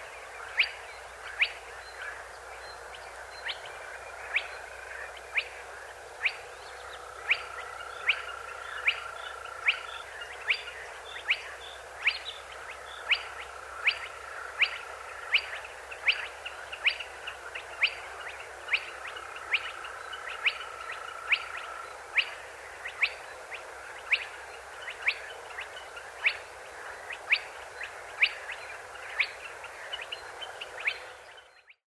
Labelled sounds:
Spotted Crake (Porzana porzana)
- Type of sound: call